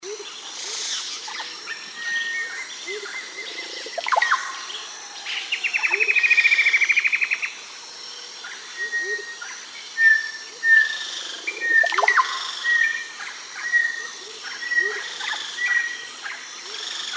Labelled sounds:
Bartlett's Tinamou (Crypturellus bartletti)
- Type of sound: Song
- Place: Reserva Extrativista Alto Juruá. Foz do Breu, Brazil
- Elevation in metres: 230
- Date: 1999-09-11 5:41
- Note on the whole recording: Terra firme forest. Part 2